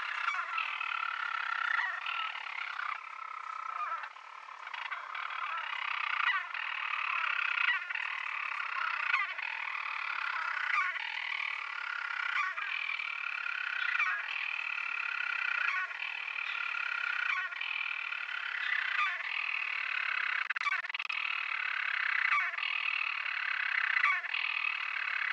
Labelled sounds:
European Storm Petrel (Hydrobates pelagicus)